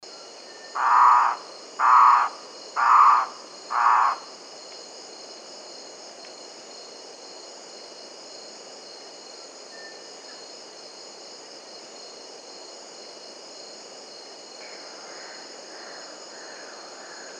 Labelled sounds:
Sunda Frogmouth (Batrachostomus cornutus)
- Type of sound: call
- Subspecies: unknown
- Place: North Siberut, Kepulauan Mentawai, West Sumatra, Indonesia
- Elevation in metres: 50
- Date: 2019-08-23 05:52